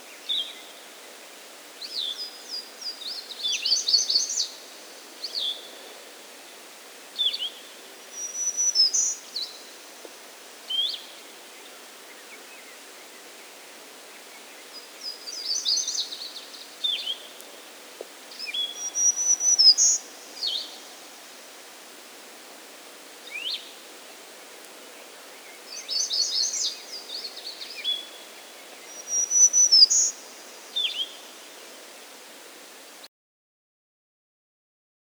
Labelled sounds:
Blue-headed Vireo (Vireo solitarius)
- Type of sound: song